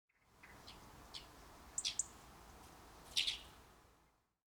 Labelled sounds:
Alpine Accentor (Prunella collaris)
- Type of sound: flight call
- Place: Cordes-sur-Ciel, Tarn, Occitanie, France
- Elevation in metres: 280
- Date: 2022-12-07 07:40